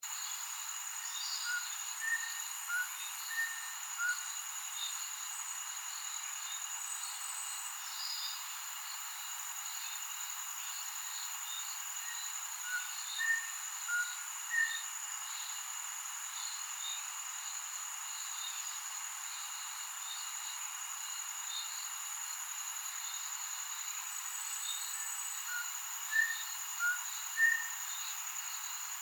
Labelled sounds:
Black-cheeked Ant Tanager (Habia atrimaxillaris)
- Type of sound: song
- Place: Bahía Drake, Provincia de Puntarenas, Costa Rica
- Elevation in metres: 20
- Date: 2020-01-20 16:00